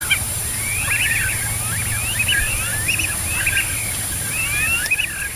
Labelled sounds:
Chiloe Wigeon (Mareca sibilatrix)
- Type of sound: call
- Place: Wetland Batuco, Batuco, Región Metropolitana, Chile
- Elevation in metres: 500
- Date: 2007-04-26 12:45